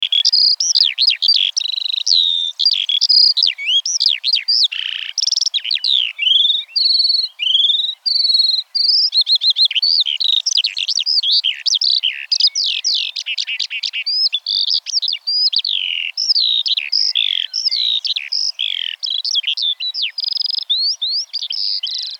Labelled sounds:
Eurasian Skylark (Alauda arvensis)
- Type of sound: song
- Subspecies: arvensis
- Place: Prunay-sur-Essonne, Essonne, Île-de-France, France
- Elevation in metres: 110
- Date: 2008-05-06 11:00